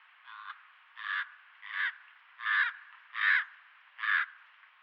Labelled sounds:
Jamaican Crow (Corvus jamaicensis)
- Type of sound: call
- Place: Ecclesdown Rd, Jamaica
- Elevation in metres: 300
- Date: 2016-03-09 16:30